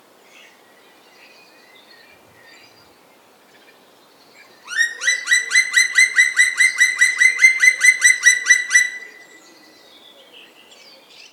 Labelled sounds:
Black Woodpecker (Dryocopus martius)
- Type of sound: song
- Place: Kalmthout, Antwerpen, Vlaanderen, Belgium
- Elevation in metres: 20
- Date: 2020-03-28 00:00